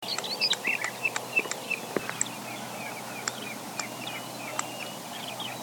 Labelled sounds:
Desert Cisticola (Cisticola aridulus)
- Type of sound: song
- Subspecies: kalahari
- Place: Benfontijn Gamereserve, Lejweleputswa, Free State, South Africa
- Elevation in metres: 1200
- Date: 2013-01-31